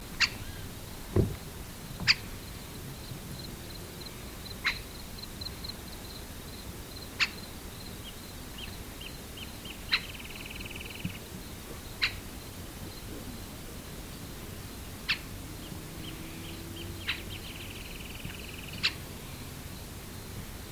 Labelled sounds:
California Thrasher (Toxostoma redivivum)
- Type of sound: call
- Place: Glendora Ridge Road mile7.85, San Gabriel Mountains, Los Angeles County, California, United States
- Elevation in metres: 1300
- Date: 2016-06-05 20:14
- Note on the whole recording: Recorded 10 minutes after sunset in dense chaparral on a south-facing slope. Equipment: Sony PCM-M10 recorder, Sennheiser ME62 microphone, and a Telinga 22 inch parabola. Modifications to the file: cropped